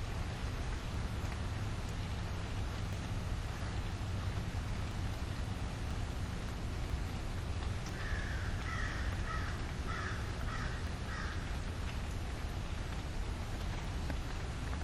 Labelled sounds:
American Crow (Corvus brachyrhynchos)
- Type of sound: alarm call